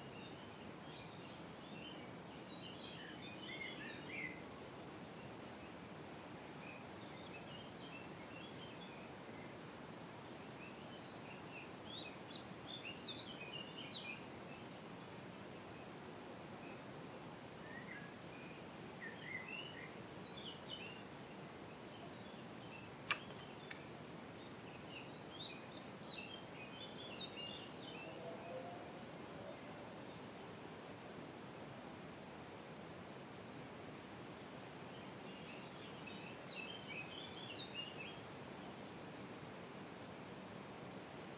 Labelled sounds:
Eurasian Golden Oriole (Oriolus oriolus)
- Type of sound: song